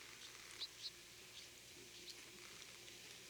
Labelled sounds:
Pallas's Reed Bunting (Emberiza pallasi)
- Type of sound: flight call, raspy call
- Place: Altanteel, Zereg, Khovd, Mongolia
- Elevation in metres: 1100
- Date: 2022-09-02 09:30